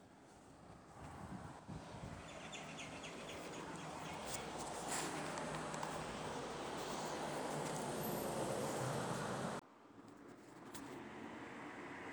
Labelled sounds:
Common Myna (Acridotheres tristis)
- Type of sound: song